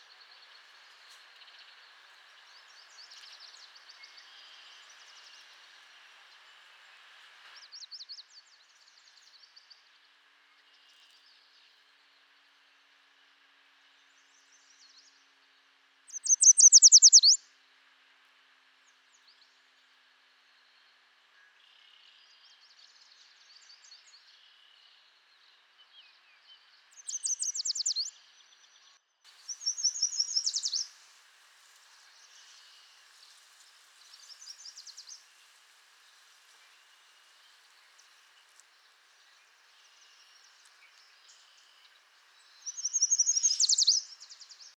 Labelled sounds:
American Yellow Warbler (Setophaga aestiva)
- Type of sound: song